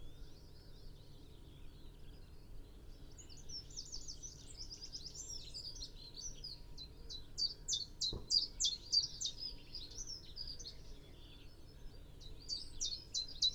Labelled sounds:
Common Chiffchaff (Phylloscopus collybita)
- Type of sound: song